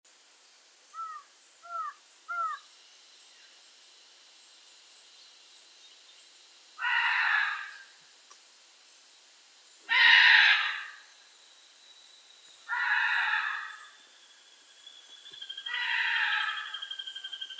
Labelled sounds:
White-shouldered Antshrike (Thamnophilus aethiops)
- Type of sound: call, song
- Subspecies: kapouni
- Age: adult
- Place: Chalalán Lodge, Parque Nacional Madidi, La Paz, Bolivia
- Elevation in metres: 360
- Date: 2023-10-30 06:13
- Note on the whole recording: closer and farther birds; a song at the start, long gap to next after 0:30; interval shortened at 2:15 for presumed calls at the same spot